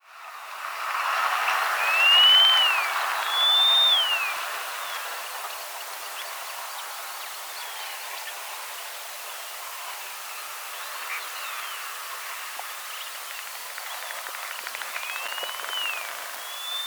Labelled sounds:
Cape Clapper Lark (Mirafra apiata)
- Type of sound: song
- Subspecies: marjoriae
- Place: Barrydale (near Malgas), Overberg District Municipality, Western Cape, South Africa
- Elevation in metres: 70
- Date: 2015-10-31 14:00